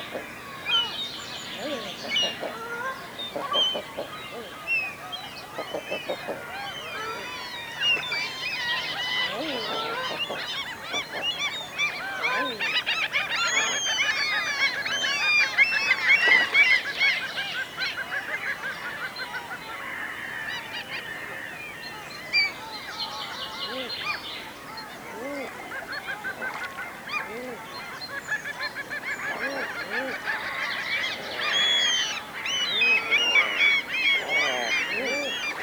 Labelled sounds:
Common Eider (Somateria mollissima)